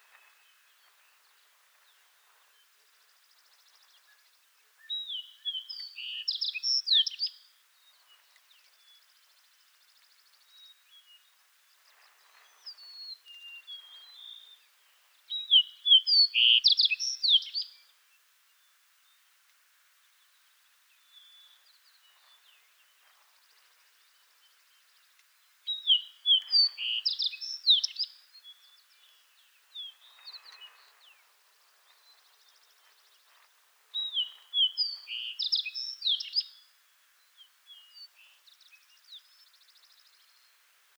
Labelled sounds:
Slate-colored Fox Sparrow (Passerella schistacea)
- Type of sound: song